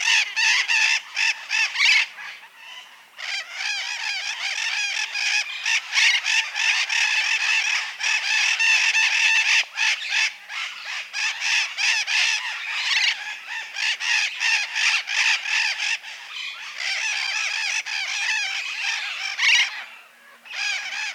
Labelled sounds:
Slender-billed Parakeet (Enicognathus leptorhynchus)